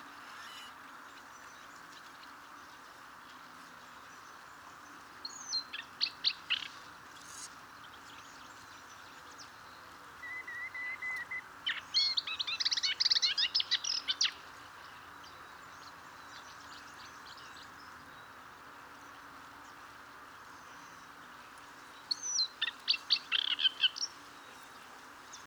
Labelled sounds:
Moustached Warbler (Acrocephalus melanopogon)
- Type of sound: song